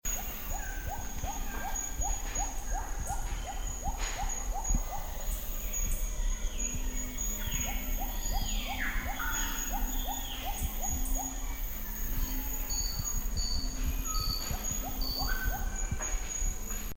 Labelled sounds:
Amboyna Cuckoo-Dove (Macropygia amboinensis)
- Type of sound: song
- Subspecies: carteretia
- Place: New Britain, Bismarck Archipelago, Papua New Guinea
- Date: 2007-09-01 08:00